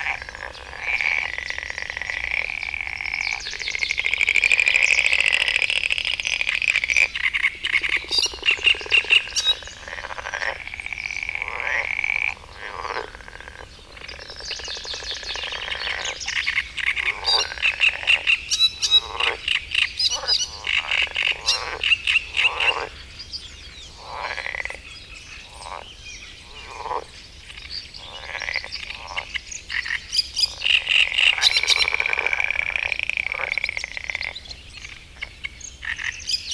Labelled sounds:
Marsh Frog (Pelophylax ridibundus)
- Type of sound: advertisement call